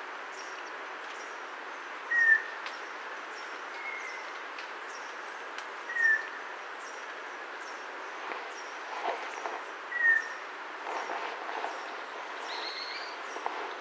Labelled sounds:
Red-and-white Antpitta (Grallaria erythroleuca)
- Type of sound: call